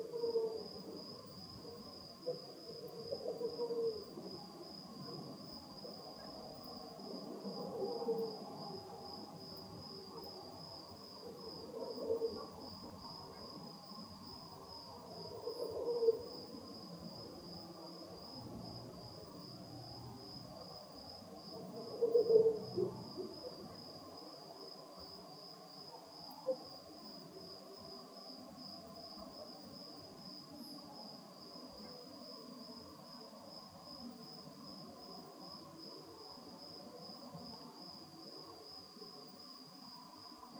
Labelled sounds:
Brown Wood Owl (Strix leptogrammica)
- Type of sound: song
- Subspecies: ticehursti
- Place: Wu Wei Temple, Dali, Yunnan, China
- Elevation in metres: 2300
- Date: 2021-07-18 23:00